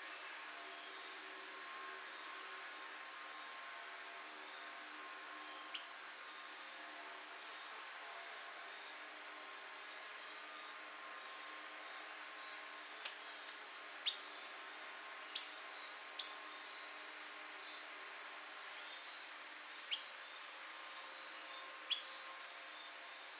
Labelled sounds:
Yellow-olive Flatbill (Tolmomyias sulphurescens)
- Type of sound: song